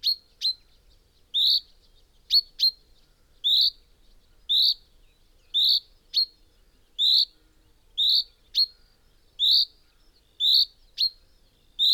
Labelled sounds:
Common Chaffinch (Fringilla coelebs)
- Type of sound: call